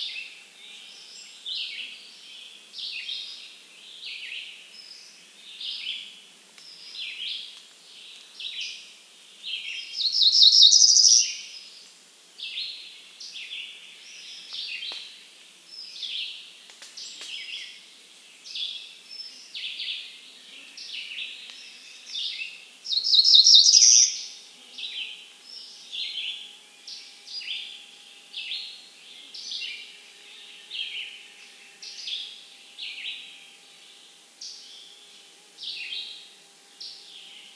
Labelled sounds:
Cerulean Warbler (Setophaga cerulea)
- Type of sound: song